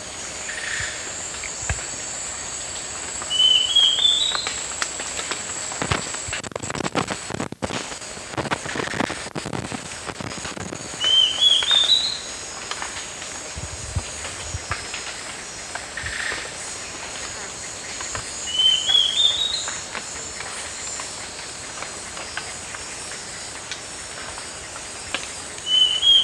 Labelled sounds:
Northern Chestnut-tailed Antbird (Sciaphylax castanea)
- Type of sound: song